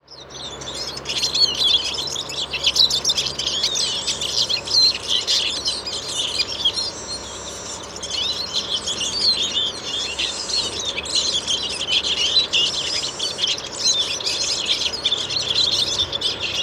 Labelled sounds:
Eurasian Siskin (Spinus spinus)
- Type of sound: song
- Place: Zwierzyniecki Forest Nature Reserve, Białystok, Podlaskie Voivodeship, Poland
- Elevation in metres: 170
- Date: 2024-02-22 09:00